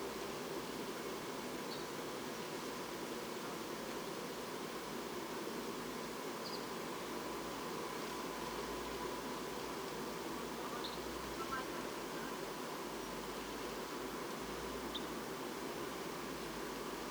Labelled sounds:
Ortolan Bunting (Emberiza hortulana)
- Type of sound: nocturnal flight call
- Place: Dresden, Dresden, Sachsen, Germany
- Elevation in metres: 110
- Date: 2020-08-30 03:55